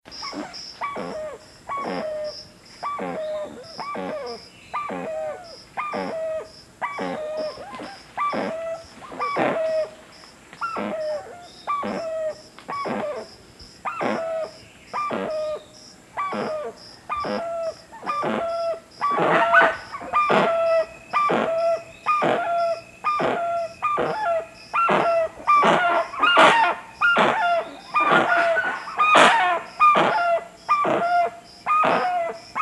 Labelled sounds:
Spix's Guan (Penelope jacquacu)
- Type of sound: call
- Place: Rio Cuchichá, Parque Estadual Chandless, Manoel Urbano, Acre, Brazil
- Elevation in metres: 200
- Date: 2008-02-24 10:30
- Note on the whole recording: DCB 609-14